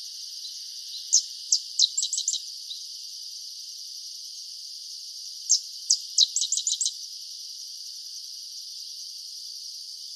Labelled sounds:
Sedge Wren (Cistothorus stellaris)
- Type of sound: song